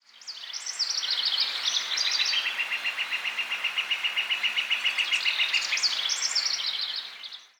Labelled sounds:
Northern Flicker (Colaptes auratus)
- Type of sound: call
- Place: Sylvan Dale Guest Ranch, Larimer County, Colorado, United States
- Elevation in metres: 1600
- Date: 2016-07-08 08:37